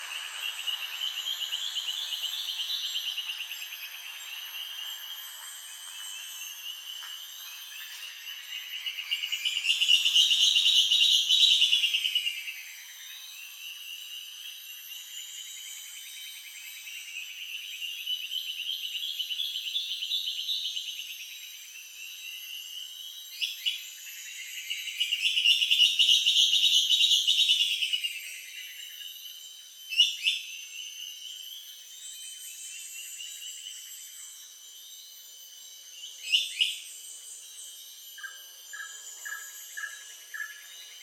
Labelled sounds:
Malaysian Hawk-Cuckoo (Hierococcyx fugax)
- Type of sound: song
- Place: Panti Bird Sanctuary, Johor, Malaysia
- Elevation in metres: 10
- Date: 2024-04-29 07:30